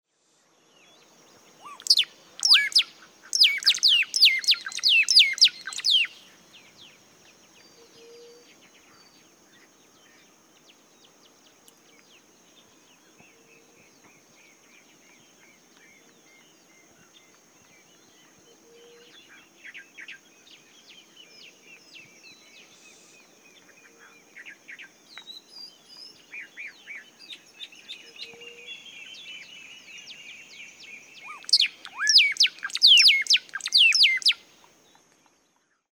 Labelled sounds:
Scrub Blackbird (Dives warczewiczi)
- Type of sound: song
- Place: Humedal Tembladera, El Oro, Ecuador
- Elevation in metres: 10
- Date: 2018-08-04 07:00